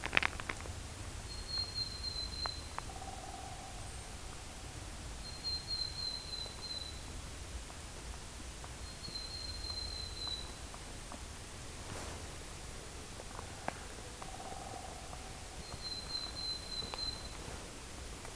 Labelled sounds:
Willow Tit (Poecile montanus)
- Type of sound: song